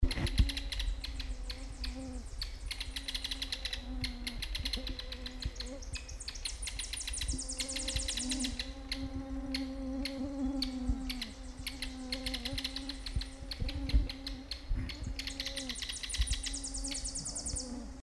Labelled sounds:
Black-backed Woodpecker (Picoides arcticus)
- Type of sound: alarm call
- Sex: male
- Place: Wood Buffalo, Division No. 16, Alberta, Canada
- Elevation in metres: 300
- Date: 2014-06-22 05:25
- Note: Male starting alarm calling vigorously when I approached